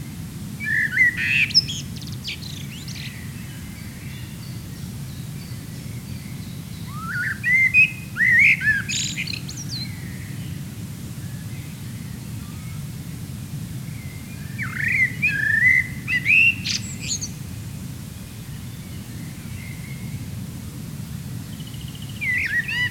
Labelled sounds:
Common Blackbird (Turdus merula)
- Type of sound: song